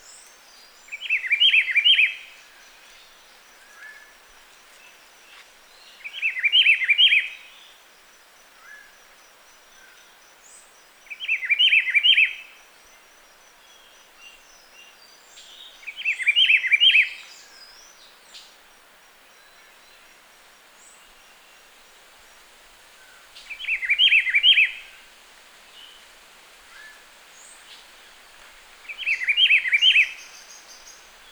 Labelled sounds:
Rufous-browed Peppershrike (Cyclarhis gujanensis)
- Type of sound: canto